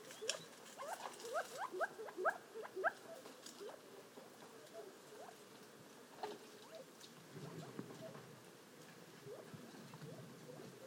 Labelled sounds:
Gambel's Quail (Callipepla gambelii)
- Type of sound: call